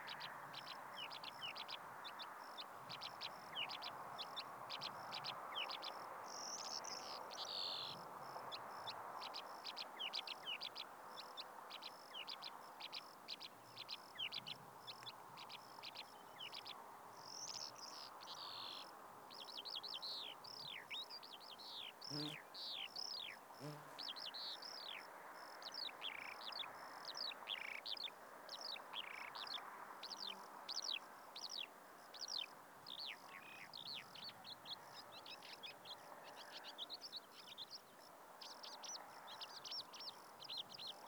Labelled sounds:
Calandra Lark (Melanocorypha calandra)
- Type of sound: song